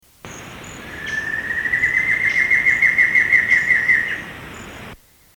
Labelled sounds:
Giant Antshrike (Batara cinerea)
- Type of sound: song
- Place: Jujuy; Calilegua National Park, Argentina